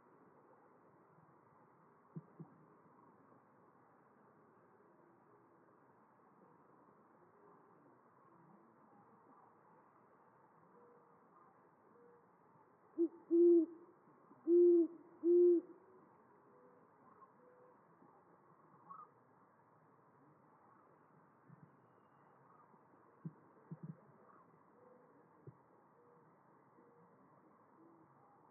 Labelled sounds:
Great Horned Owl (Bubo virginianus)